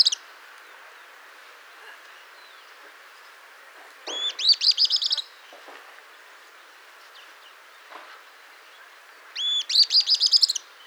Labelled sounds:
Rusty-fronted Canastero (Asthenes ottonis)
- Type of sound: song